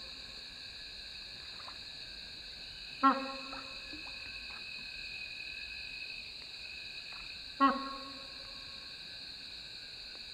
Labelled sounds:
Magpie Goose (Anseranas semipalmata)
- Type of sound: call